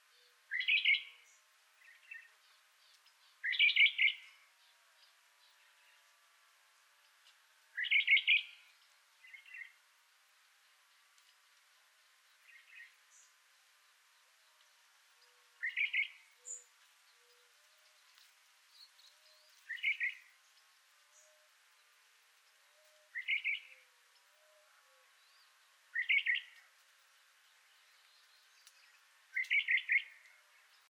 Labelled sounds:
Crissal Thrasher (Toxostoma crissale)
- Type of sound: call